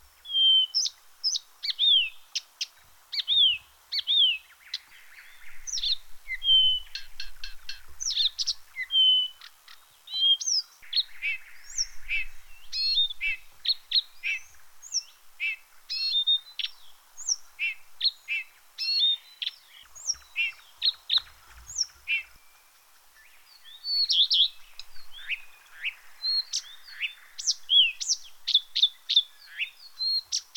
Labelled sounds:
Blyth's Reed Warbler (Acrocephalus dumetorum)